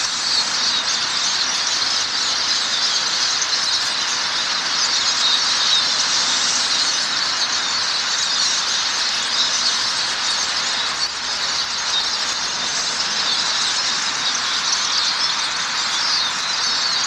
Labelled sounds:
Eurasian Siskin (Spinus spinus)
- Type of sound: call